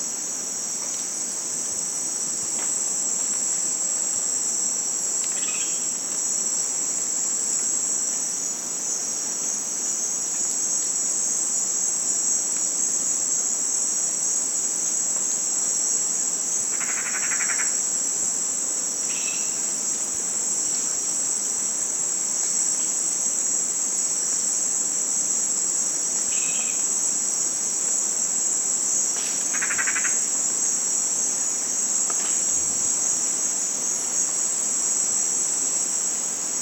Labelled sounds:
Grey Antbird (Cercomacra cinerascens)